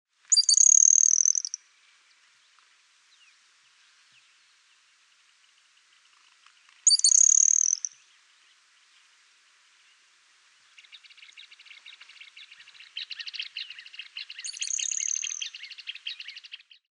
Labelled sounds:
Tufted Tit-Spinetail (Leptasthenura platensis)
- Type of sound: song
- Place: North of Cafayate, Salta, Argentina
- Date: 2013-10-14 10:00
- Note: Also: Chaco Earthcreeper